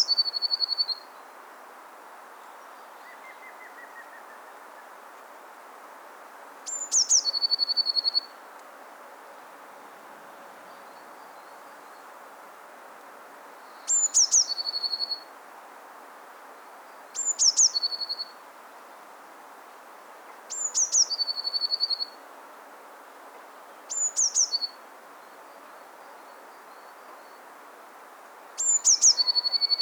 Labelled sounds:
Eurasian Blue Tit (Cyanistes caeruleus)